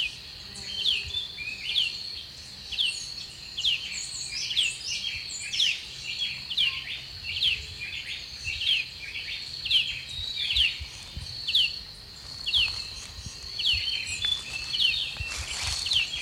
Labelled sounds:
Crimson-backed Tanager (Ramphocelus dimidiatus)
- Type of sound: song